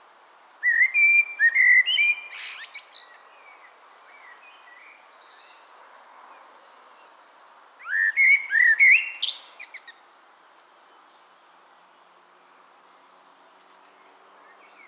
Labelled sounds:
Common Blackbird (Turdus merula)
- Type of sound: song